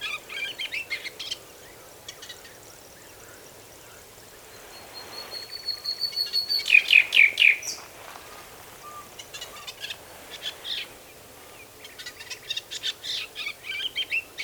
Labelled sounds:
Common Nightingale (Luscinia megarhynchos)
- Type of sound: song